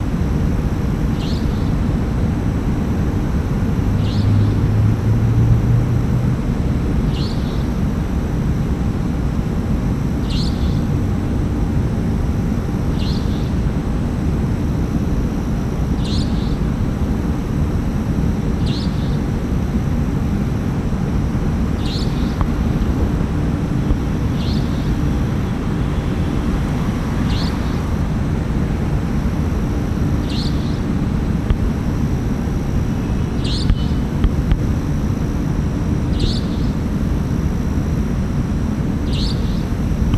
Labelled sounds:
Savanna Nightjar (Caprimulgus affinis)
- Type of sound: song
- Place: East District (near Hsinchu), Hsinchu City, Taiwan
- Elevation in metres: 30
- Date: 2023-02-09 18:32